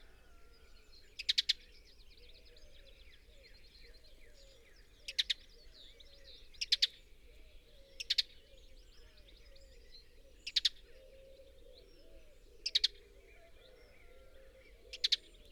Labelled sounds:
Eurasian Tree Sparrow (Passer montanus)
- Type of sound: call